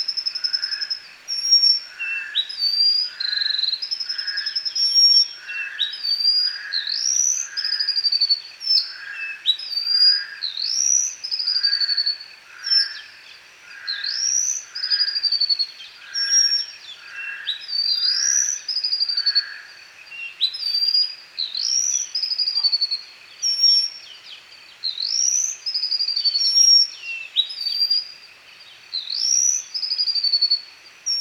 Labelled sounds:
Mountain Wagtail (Motacilla clara)